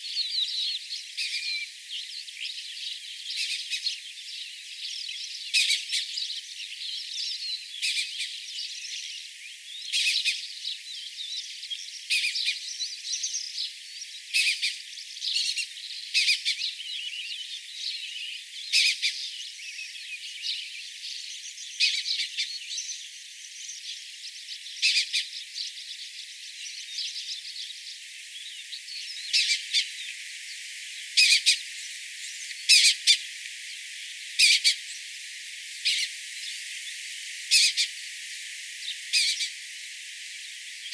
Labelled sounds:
Lesser Kestrel (Falco naumanni)
- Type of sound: flight call